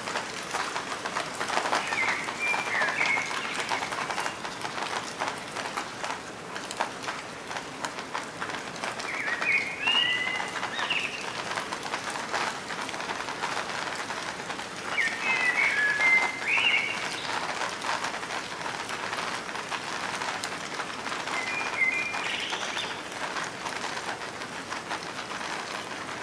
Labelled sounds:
Common Blackbird (Turdus merula)
- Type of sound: song